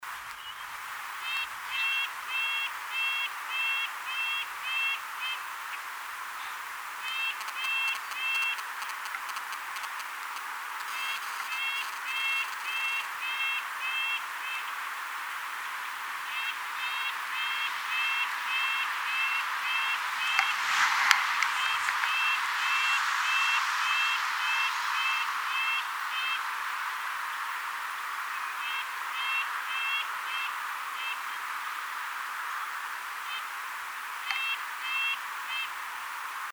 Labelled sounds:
Red-breasted Nuthatch (Sitta canadensis)
- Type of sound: call
- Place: Whitefish Point, Chippewa County, Michigan, United States
- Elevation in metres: 190
- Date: 2016-05-01 09:00